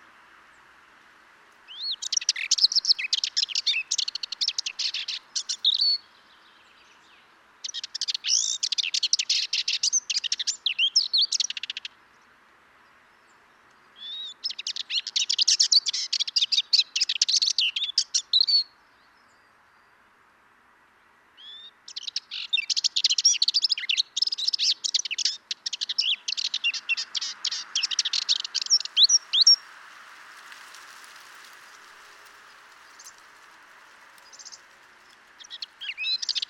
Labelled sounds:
Eastern Subalpine Warbler (Curruca cantillans)
- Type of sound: song